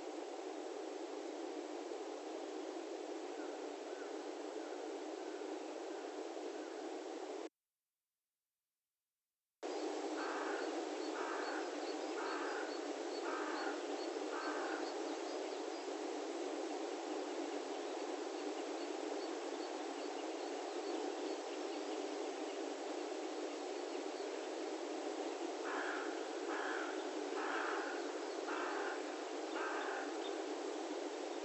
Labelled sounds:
Carrion Crow (Corvus corone)
- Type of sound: call
- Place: Siebentischwald, Augsburg, Bavarian Swabia, Bavaria (rew-SÜD-nord-2tan), Germany
- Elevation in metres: 500
- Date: 2016-03-07 07:30